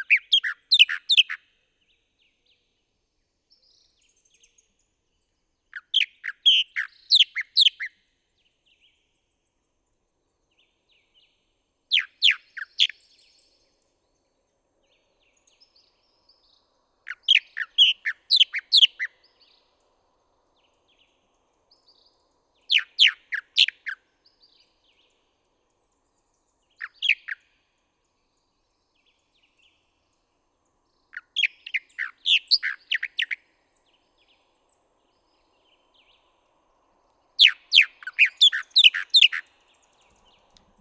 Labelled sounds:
Bahama Mockingbird (Mimus gundlachii)
- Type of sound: song